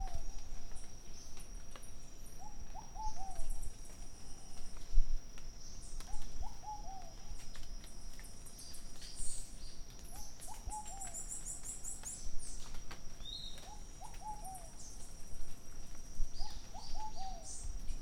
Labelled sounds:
Ruddy Pigeon (Patagioenas subvinacea)
- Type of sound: song
- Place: RNA Arrierito Antioqueño, Anorí, Antioquia, Colombia
- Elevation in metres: 1800
- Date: 2017-04-06 11:00